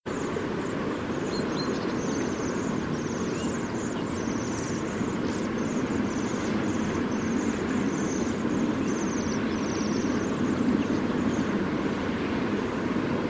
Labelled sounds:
Bohemian Waxwing (Bombycilla garrulus)
- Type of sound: call
- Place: Landsort, Sweden
- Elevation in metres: 35
- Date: 2012-10-21
- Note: Calls from a migrating flock of birds, hesitant about flying out to sea